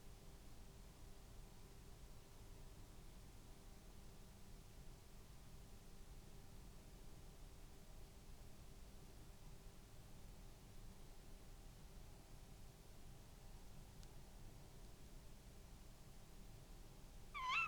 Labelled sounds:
Tawny Owl (Strix aluco)